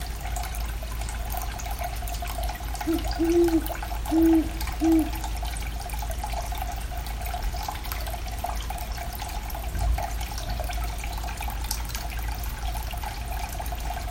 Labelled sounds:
Great Horned Owl (Bubo virginianus)
- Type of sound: call
- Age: adult
- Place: Wedgwood, Seattle, King County, Washington, United States
- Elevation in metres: 100
- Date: 2020-12-29 01:27
- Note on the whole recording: Owl was calling from stand of evergreen trees. Recorded with Voice Record Pro on iPhone7, normalized to -3dB and converted to mp3. Beginning and end trimmed to remove noises by the recordist but otherwise no modifications